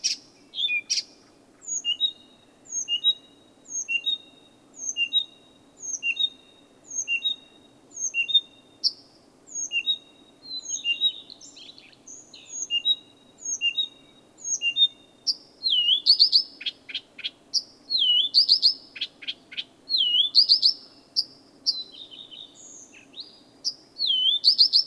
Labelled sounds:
Blyth's Reed Warbler (Acrocephalus dumetorum)